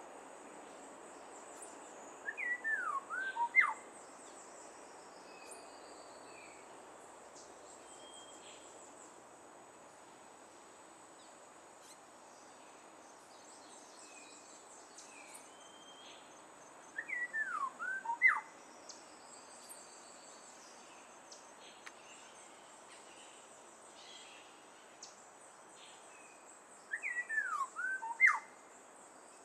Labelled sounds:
Black-bellied Wren (Pheugopedius fasciatoventris)
- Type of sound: song